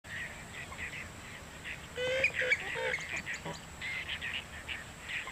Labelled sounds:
Western Swamphen (Porphyrio porphyrio)
- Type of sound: call
- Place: brazo del este, sevilla, andalucía, Spain
- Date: 2016-08-13